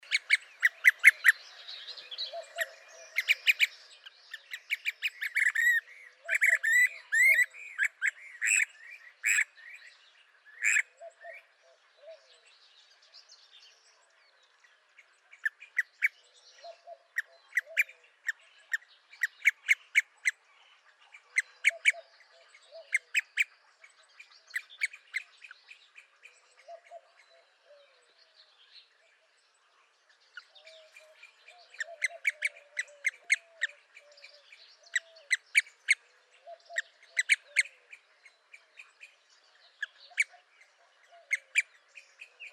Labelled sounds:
Brown-crested Flycatcher (Myiarchus tyrannulus)
- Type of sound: call
- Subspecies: magister
- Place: Presa Chiculi, Rio Yaqui, Sonora, Mexico
- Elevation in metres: 40
- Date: 2018-05-09 10:03